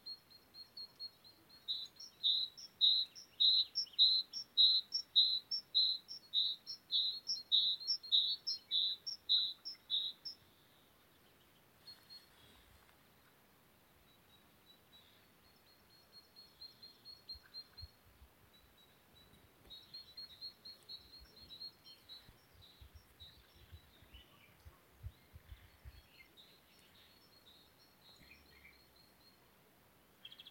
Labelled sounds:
Great Tit (Parus major)